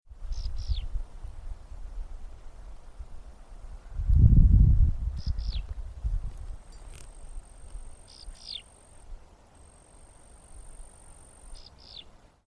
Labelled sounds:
Madagascar Wagtail (Motacilla flaviventris)
- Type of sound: call
- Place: Montasoa, Madagascar
- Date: 2007-05-26 14:30